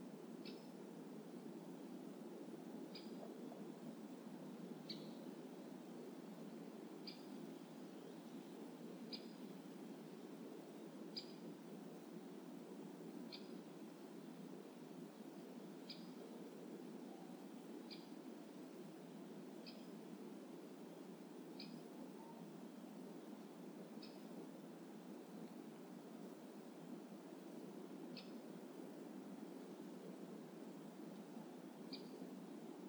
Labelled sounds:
Great Spotted Woodpecker (Dendrocopos major)
- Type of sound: alarm call